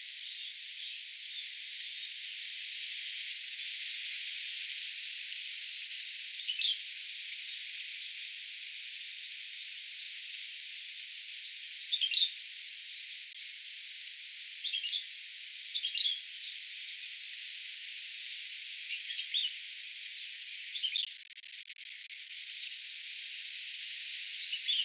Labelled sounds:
Red-whiskered Bulbul (Pycnonotus jocosus)
- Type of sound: call